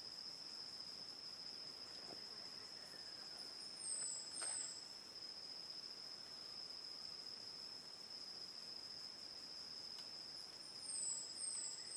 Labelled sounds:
Pectoral Sparrow (Arremon taciturnus)